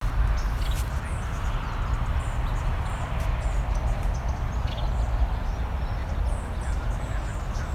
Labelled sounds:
Western Tanager (Piranga ludoviciana)
- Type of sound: call
- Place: Five Finger Tree (near Los Angeles), Los Angeles County, California, United States
- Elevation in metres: 170
- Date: 2022-11-03 06:30